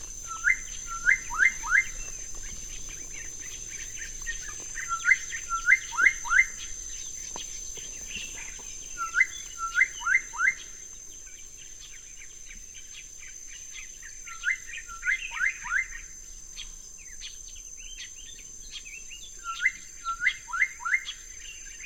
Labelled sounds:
Doherty's Bushshrike (Telophorus dohertyi)
- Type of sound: song
- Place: Ruhija, Bwindi Impenetrable Forest, Kisoro, Western Region, Uganda
- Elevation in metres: 2400
- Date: 2020-03-03 17:00